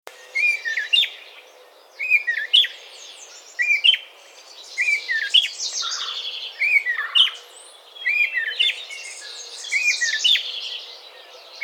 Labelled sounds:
Grey Catbird (Dumetella carolinensis)
- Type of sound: song
- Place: Tamarack Ranch SWA, Logan Co., Colorado, United States
- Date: 2007-05-25 08:10